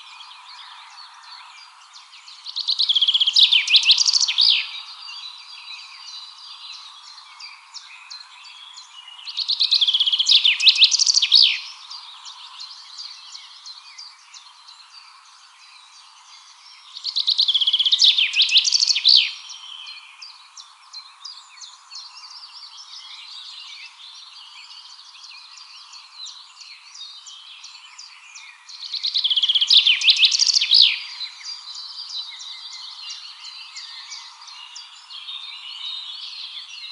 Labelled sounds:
Common Chaffinch (Fringilla coelebs)
- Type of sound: song